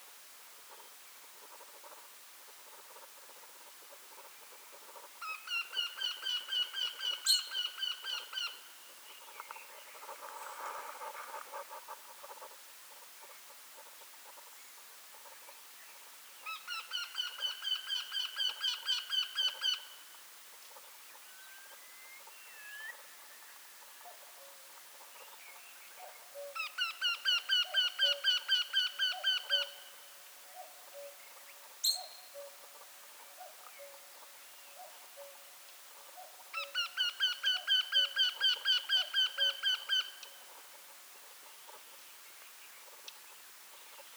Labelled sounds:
Eurasian Wryneck (Jynx torquilla)
- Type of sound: song